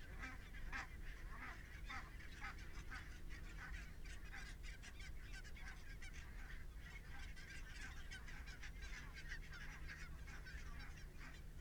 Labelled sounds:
Barnacle Goose (Branta leucopsis)